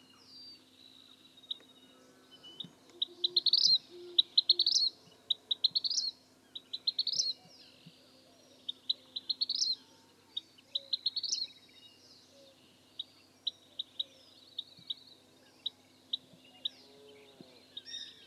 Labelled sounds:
Vermilion Flycatcher (Pyrocephalus obscurus)
- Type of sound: dawn song